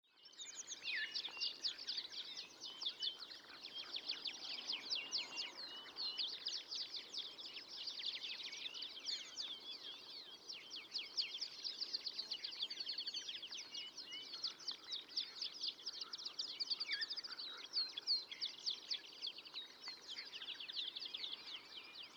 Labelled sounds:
Atlantic Canary (Serinus canaria)
- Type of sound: song
- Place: Pinar Chio, Tenerife, Canarias, Spain
- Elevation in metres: 1500
- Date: 2016-12-25 13:38
- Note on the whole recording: Same as XC349381